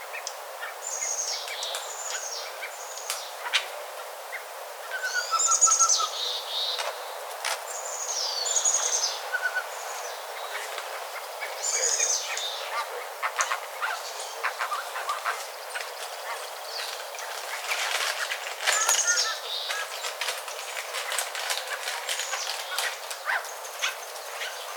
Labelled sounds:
Canada Jay (Perisoreus canadensis)